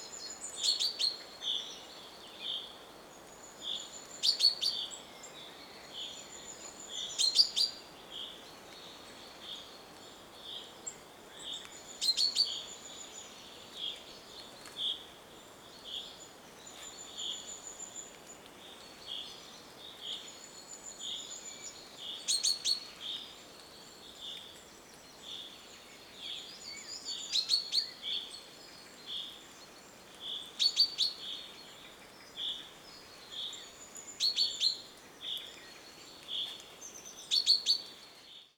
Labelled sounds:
Common Chaffinch (Fringilla coelebs)
- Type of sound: call